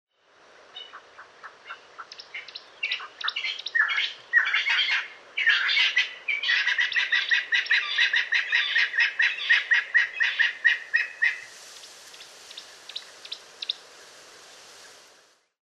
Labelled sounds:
Natal Spurfowl (Pternistis natalensis)
- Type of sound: call
- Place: Kurisa Moya, Tzaneen, Limpopo, South Africa
- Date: 2013-02-05 15:00